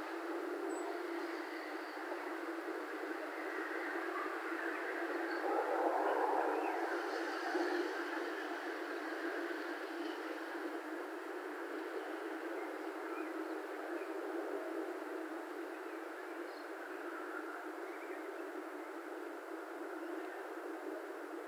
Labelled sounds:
Common Blackbird (Turdus merula)